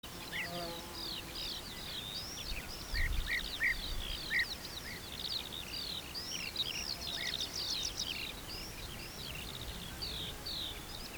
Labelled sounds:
European Bee-eater (Merops apiaster)
- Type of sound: flight call
- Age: adult
- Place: Indyrchi, Yantikovsky District, Chuvashia Republic, Russian Federation
- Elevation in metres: 160
- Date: 2022-06-25 03:00